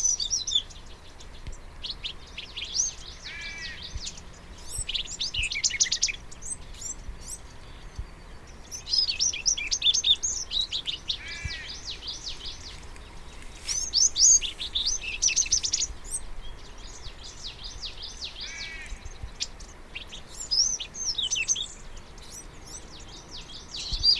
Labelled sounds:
Bewick's Wren (Thryomanes bewickii)